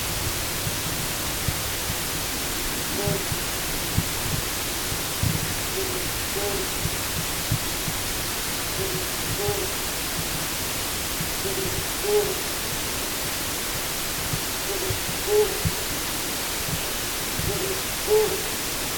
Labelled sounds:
Flammulated Owl (Psiloscops flammeolus)
- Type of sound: song
- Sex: male
- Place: Road 25S17, Greenhorn Mountains, Kern County, California, United States
- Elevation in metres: 2000
- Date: 2018-06-15 23:51
- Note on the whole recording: Recorded 1.9 miles south of Greenhorn Summit in an area with white fir, incense cedar, black oak, and scattered sugar pine and Jeffrey pine. Equipment: Sony PCM-M10 recorder, Sennheiser ME62 microphone, and a Telinga 22 inch parabolic dish. Edits to the file: trimmed and normalized to -3 dB